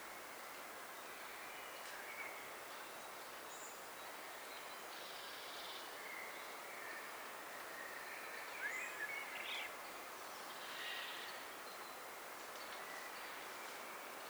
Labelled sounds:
Common Blackbird (Turdus merula)
- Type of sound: song